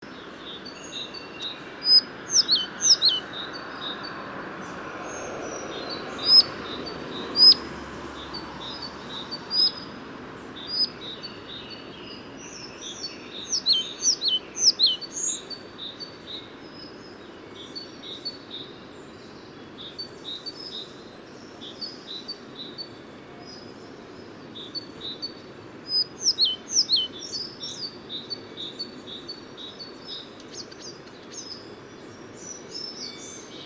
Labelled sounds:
Collared Flycatcher (Ficedula albicollis)
- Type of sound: call, song
- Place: Bolla, Val Bavona, TI, Switzerland
- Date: 2007-05-20